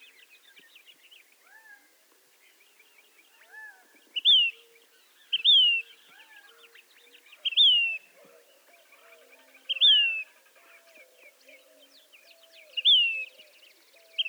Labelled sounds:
Say's Phoebe (Sayornis saya)
- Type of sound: song